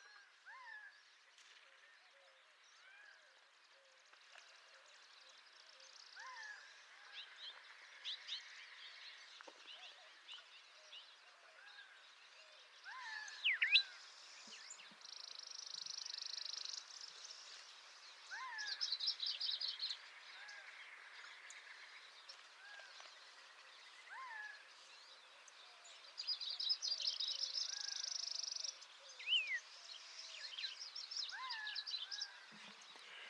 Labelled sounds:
Pyrrhuloxia (Cardinalis sinuatus)
- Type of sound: song